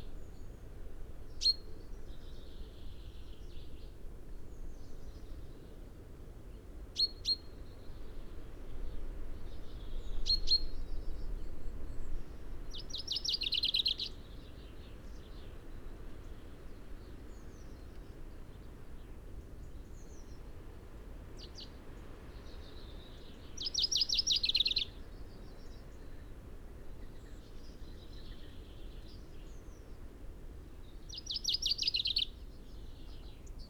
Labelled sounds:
Common Chaffinch (Fringilla coelebs)
- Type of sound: song